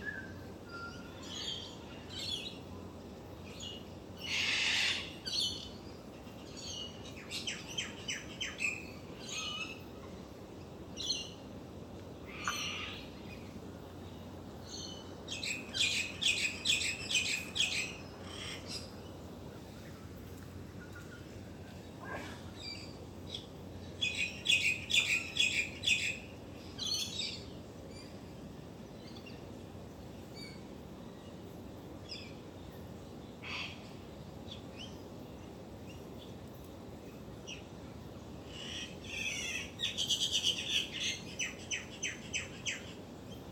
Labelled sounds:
Common Myna (Acridotheres tristis)
- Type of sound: song